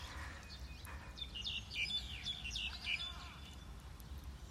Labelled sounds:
Black-collared Starling (Gracupica nigricollis)
- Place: Shangrao Shi, Jiangxi Sheng, China
- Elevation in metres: 70
- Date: 2021-05-08 07:30